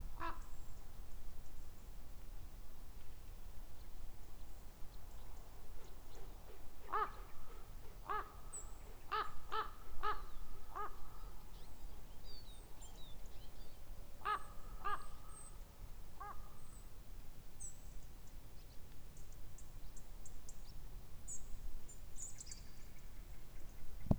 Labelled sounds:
Northern Raven (Corvus corax)
- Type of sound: call
- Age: adult
- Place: Praia das Furnas, Portugal
- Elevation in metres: 10
- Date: 2022-11-28 17:19